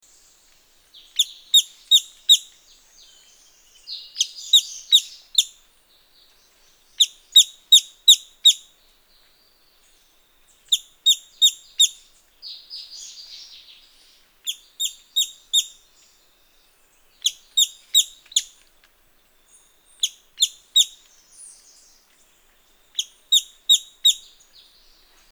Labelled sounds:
Streak-capped Treehunter (Thripadectes virgaticeps)
- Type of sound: song
- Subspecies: virgaticeps
- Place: Chical road, Carchi, Ecuador
- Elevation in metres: 2050
- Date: 2011-08-01 07:20
- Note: natural vocalization